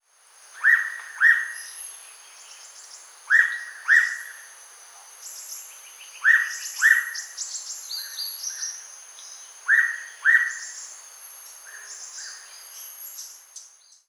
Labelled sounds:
Hooded Pitta (Pitta sordida)
- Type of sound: song
- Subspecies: cucullata
- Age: adult
- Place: San Kala Khiri national park, Thailand
- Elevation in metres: 100
- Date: 2023-05-21 11:30